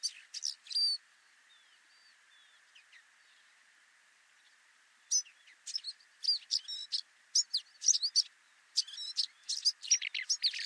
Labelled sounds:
Rufous-necked Snowfinch (Pyrgilauda ruficollis)
- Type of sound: song